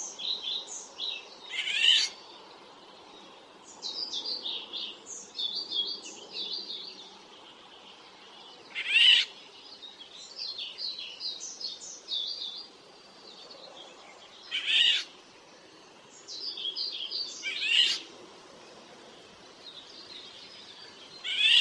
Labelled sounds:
Eurasian Golden Oriole (Oriolus oriolus)